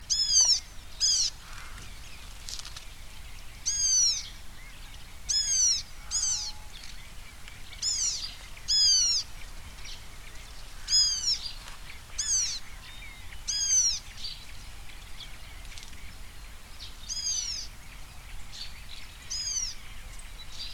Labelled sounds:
Tropical Gnatcatcher (Polioptila plumbea)
- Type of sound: call
- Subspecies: atricapilla
- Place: Petrolina area, Pernambuco, Brazil
- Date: 2004-01-27 08:00
- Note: ID certainty 100%. (Archiv. tape 302 side B track 33 seq. A)